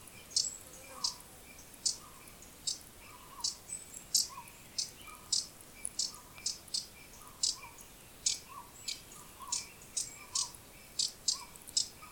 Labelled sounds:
Aberrant Bush Warbler (Horornis flavolivaceus)
- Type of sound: call
- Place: San Ju, Doi Lang, Fang, Chiangmai, Thailand
- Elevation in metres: 1700
- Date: 2019-12-22 09:00